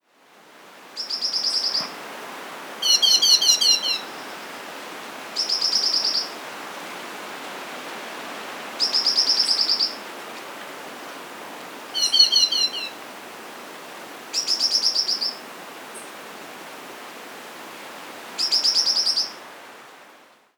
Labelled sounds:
Tawny-capped Euphonia (Euphonia anneae)
- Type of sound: song
- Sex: male
- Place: Anton Valley, Antón, Coclé Province, Panama
- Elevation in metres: 900
- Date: 2020-03-10 10:00